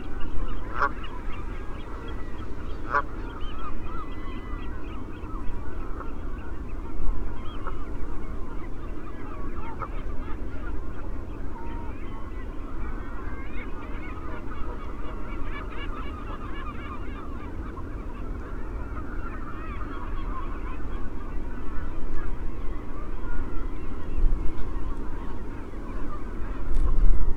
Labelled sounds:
Canada Goose (Branta canadensis)
- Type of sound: call